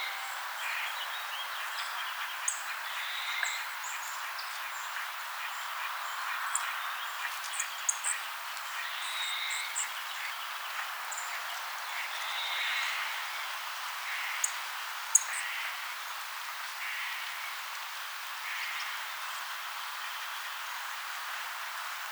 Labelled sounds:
Dark-eyed Junco (Junco hyemalis)
- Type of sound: call